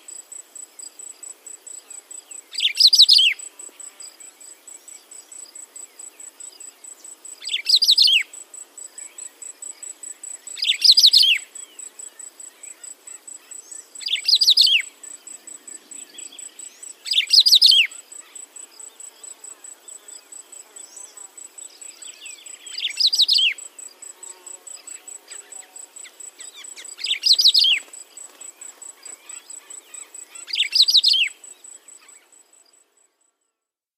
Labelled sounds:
Black-throated Saltator (Saltatricula atricollis)
- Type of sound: song